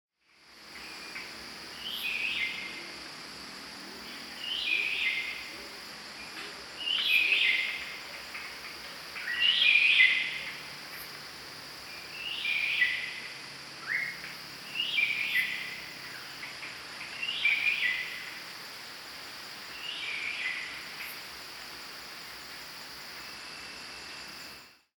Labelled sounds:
Black-capped Lory (Lorius lory)
- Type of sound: flight call
- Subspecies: lory
- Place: Kota Waisai, Kabupaten Raja Ampat, Papua Barat, Indonesia
- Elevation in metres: 30
- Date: 2019-08-27 07:00